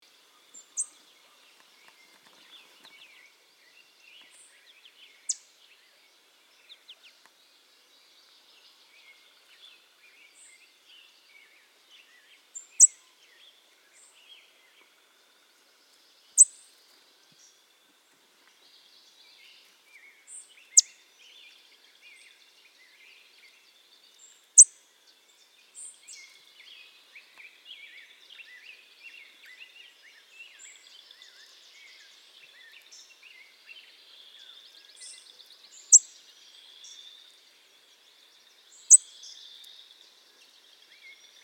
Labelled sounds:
American Redstart (Setophaga ruticilla)
- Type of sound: call
- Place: Wild River State Park, Chisago County, Minnesota, United States
- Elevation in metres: 260
- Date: 2014-05-11 05:39
- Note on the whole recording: Two different call types. Recorded with Sony PCM-M10 and parabolic reflector. Light filtering of lower frequencies